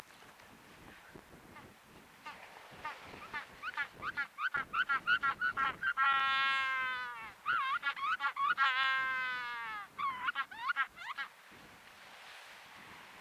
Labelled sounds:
Magellanic Penguin (Spheniscus magellanicus)
- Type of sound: song
- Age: adult
- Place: Gypsy Cove, East Falkland, United Kingdom
- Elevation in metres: 10
- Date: 2020-12-02 18:00